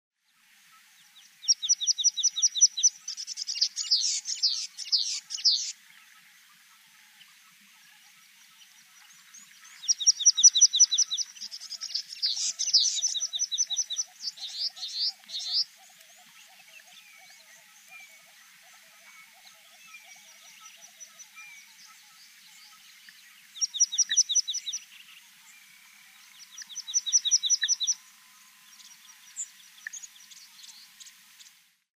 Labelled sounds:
Yellow Penduline Tit (Anthoscopus parvulus)
- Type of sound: song
- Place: Bawku West, Upper East Region, Ghana
- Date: 2022-03-14 07:00